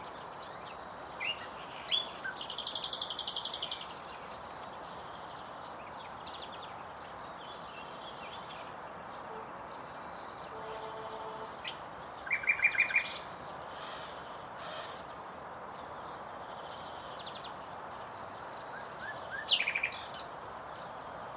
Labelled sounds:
Common Nightingale (Luscinia megarhynchos)
- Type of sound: song